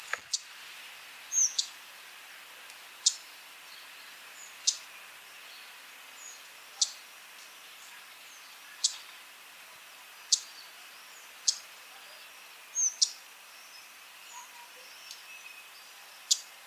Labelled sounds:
Mediterranean Flycatcher (Muscicapa tyrrhenica)
- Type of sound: call
- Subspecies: tyrrhenica
- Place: Algajola, Haute-Corse, Corse, France
- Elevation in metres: 20
- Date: 2019-07-03 17:30